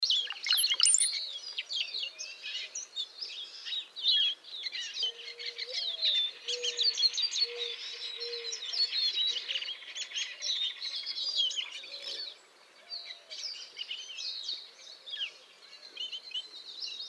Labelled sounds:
Brown-headed Cowbird (Molothrus ater)
- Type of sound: song
- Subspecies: obscurus
- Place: Portal, Arizona, United States
- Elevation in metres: 1400
- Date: 2015-06-15 07:15
- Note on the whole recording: singing 4x from the top of a tall Arizona Cypress; adult male